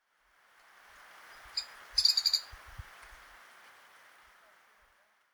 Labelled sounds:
Grey-capped Pygmy Woodpecker (Yungipicus canicapillus)
- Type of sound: call
- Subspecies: canicapillus
- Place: Eld's Deer Reserve, Savannakhet, Laos
- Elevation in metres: 180
- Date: 2023-12-22 06:45